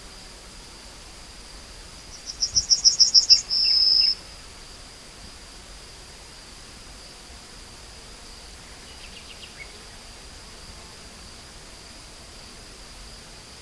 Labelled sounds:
Yellowhammer (Emberiza citrinella)
- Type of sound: song